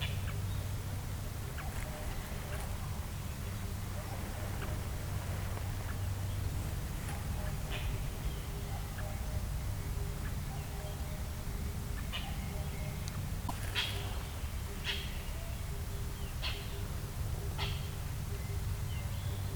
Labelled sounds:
Oriental Dollarbird (Eurystomus orientalis)
- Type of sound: flight call